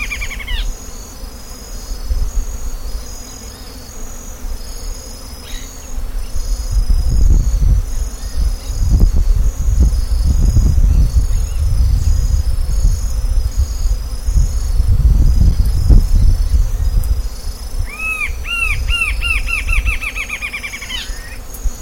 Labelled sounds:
Rufous-capped Antshrike (Thamnophilus ruficapillus)
- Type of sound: song